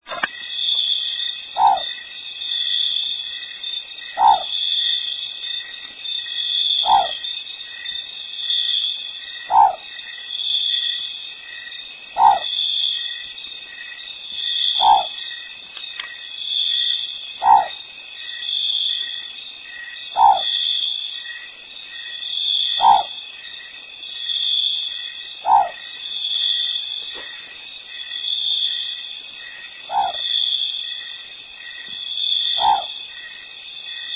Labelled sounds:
Long-whiskered Owlet (Xenoglaux loweryi)
- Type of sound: song
- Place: Yellow-tailed Monkey Research Site - approximate location, Peru
- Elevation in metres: 2700
- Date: 2010-06-18 23:43